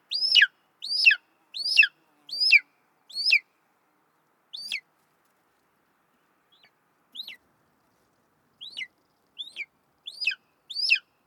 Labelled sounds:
Golden Eagle (Aquila chrysaetos)